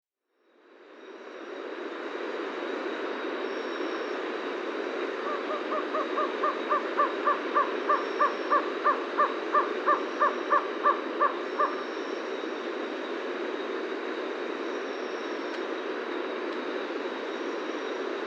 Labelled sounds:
Slaty-tailed Trogon (Trogon massena)
- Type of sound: song
- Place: Las Heliconias Lodge, Alajuela, Costa Rica
- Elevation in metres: 800
- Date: 2010-03-26 08:50